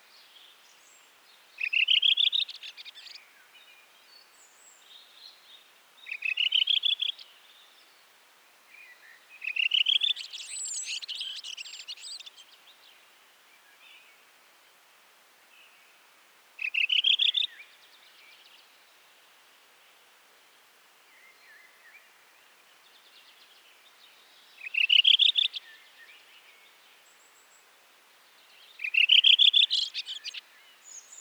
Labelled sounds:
Redwing (Turdus iliacus)
- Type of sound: song